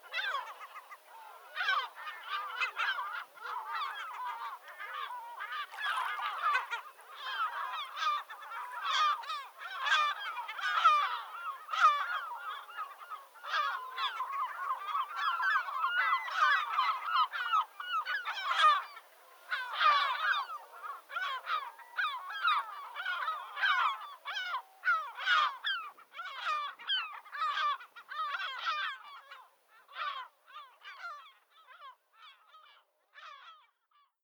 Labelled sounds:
European Herring Gull (Larus argentatus)